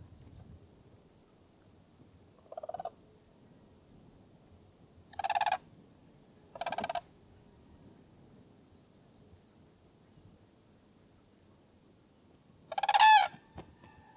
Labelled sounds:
Common Crane (Grus grus)
- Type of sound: flight call